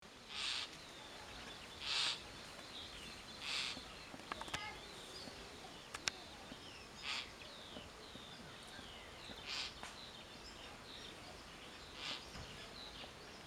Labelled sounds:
Common Starling (Sturnus vulgaris)
- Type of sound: call
- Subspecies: vulgaris
- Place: Vochkivtsi, Volochys'kyi district, Khmel'nyts'ka oblast, Ukraine
- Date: 2019-06-17 11:47